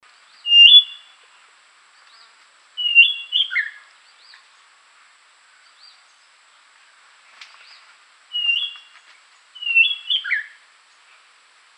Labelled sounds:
Mangrove Whistler (Pachycephala cinerea)
- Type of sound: call, song
- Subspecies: cinerea
- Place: Teupah Selatan, Kabupaten Simeulue, Aceh, Indonesia
- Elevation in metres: 60
- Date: 2019-08-31 09:30